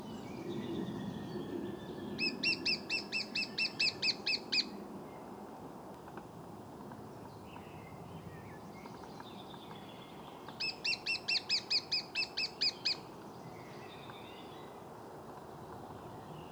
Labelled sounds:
Lesser Spotted Woodpecker (Dryobates minor)
- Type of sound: call
- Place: Alland, Baden District, Lower Austria, Austria
- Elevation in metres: 500
- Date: 2024-03-11 08:30